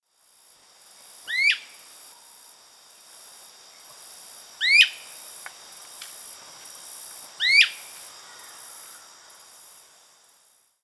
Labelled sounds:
Great Crested Flycatcher (Myiarchus crinitus)
- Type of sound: call
- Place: Elm Creek Park Reserve, Maple Grove, MN, United States
- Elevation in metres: 280
- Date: 2014-08-07 10:45